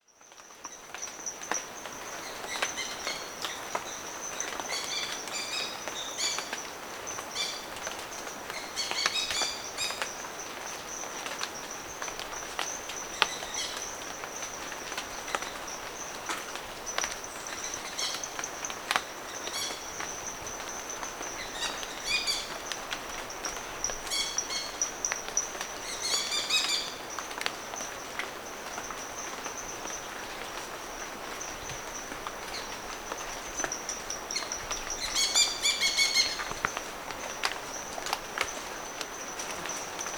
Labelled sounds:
Maroon-tailed Parakeet (Pyrrhura melanura)
- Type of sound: call
- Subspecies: pacifica
- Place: Reserva Natural río Ñambí, Vereda el Barro, Altaquer, Barbacoas, Nariño., Colombia
- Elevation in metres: 1300
- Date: 2014-01-24 09:52